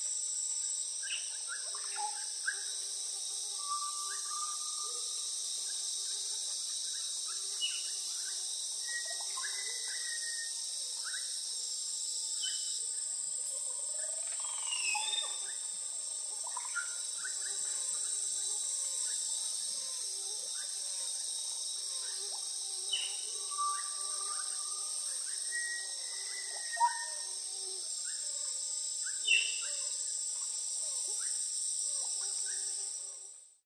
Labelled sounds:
Crested Oropendola (Psarocolius decumanus)